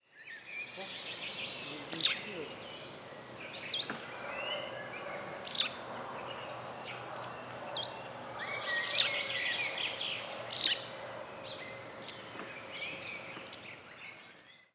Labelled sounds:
White Wagtail (Motacilla alba)
- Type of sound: call
- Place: Gmina Wyry (near Gostyń), Powiat mikołowski, Śląskie, Poland
- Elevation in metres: 260
- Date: 2021-05-31 19:30